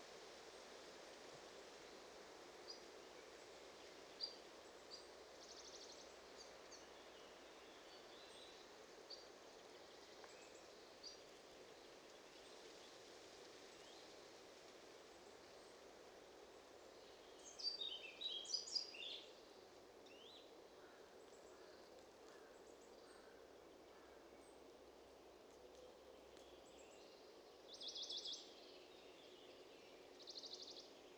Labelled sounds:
European Pied Flycatcher (Ficedula hypoleuca)
- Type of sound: song